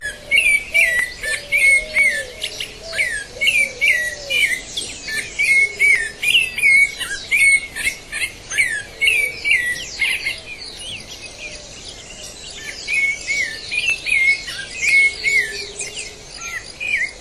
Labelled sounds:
Rufous-bellied Thrush (Turdus rufiventris)
- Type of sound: song
- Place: Arroyo Mataojo -Salto, Uruguay
- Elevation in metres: 140
- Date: 2011-10-23 06:30